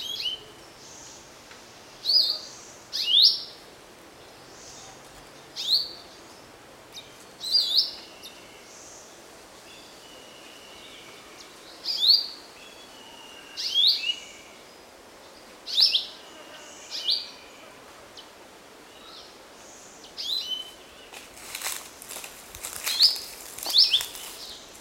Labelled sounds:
Principe Seedeater (Crithagra rufobrunnea)
- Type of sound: call